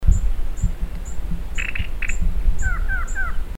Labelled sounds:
Ochre-faced Tody-Flycatcher (Poecilotriccus plumbeiceps)
- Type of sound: song
- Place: Serra do Mar State Park. Curucutú, Brazil
- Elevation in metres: 800
- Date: 2010-10-11 08:00